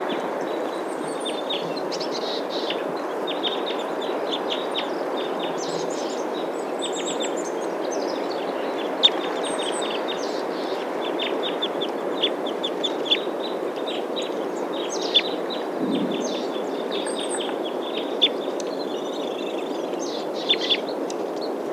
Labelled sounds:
Red Crossbill (Loxia curvirostra)
- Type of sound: flight call
- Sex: male
- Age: adult
- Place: Blue Ridge, San Gabriel Mountains, Los Angeles County, California, United States
- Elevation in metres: 2400
- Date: 2019-10-27 15:03
- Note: Type 2 flight calls. Recorded in an area with extensive Jeffrey pine, white fir, and sugar pine. The Jeffrey pines were loaded with open cones. There were about 20 red crossbills in this area at the time. Equipment: Sony PCM-M10, a Sennheiser ME62, and a Telinga 22 inch parabola hand-held